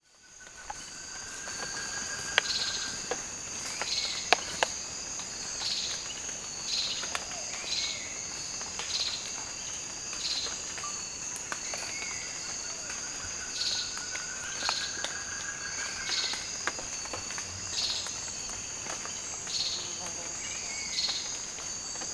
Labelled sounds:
Ferruginous-backed Antbird (Myrmoderus ferrugineus)
- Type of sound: call
- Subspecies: ferrugineus
- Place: Fredberg logging road, Sipaliwini, Suriname
- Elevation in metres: 90
- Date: 2023-03-01 13:00